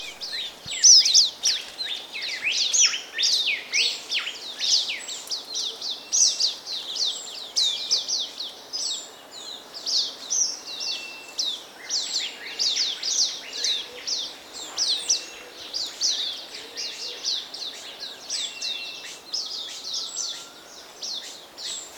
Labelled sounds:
Ashy-bellied White-eye (Zosterops citrinella)
- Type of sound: call
- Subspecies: harterti
- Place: Hutan Nostalgia, Alor Island, Indonesia
- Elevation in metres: 40
- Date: 2012-08-08 08:00